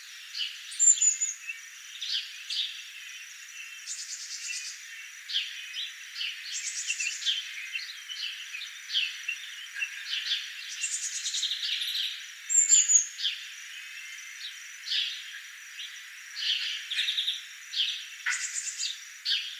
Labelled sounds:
House Sparrow (Passer domesticus)